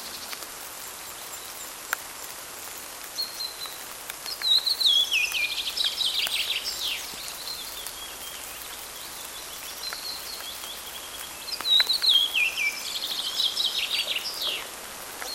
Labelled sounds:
Redwing (Turdus iliacus)
- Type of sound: song